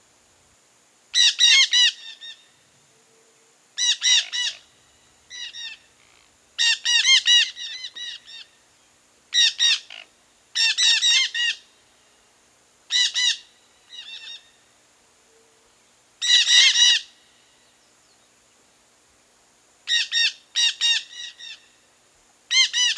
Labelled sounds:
Jandaya Parakeet (Aratinga jandaya)